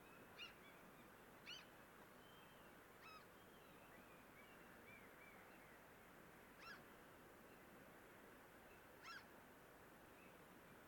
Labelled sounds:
Common Gull (Larus canus)
- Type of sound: call, nocturnal flight call
- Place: Kinloch, Isle of Rum, Scotland, United Kingdom
- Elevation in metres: 10
- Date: 2021-04-02 04:20